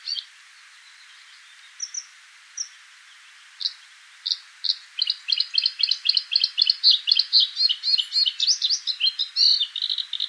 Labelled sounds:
Bluethroat (Luscinia svecica)
- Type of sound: song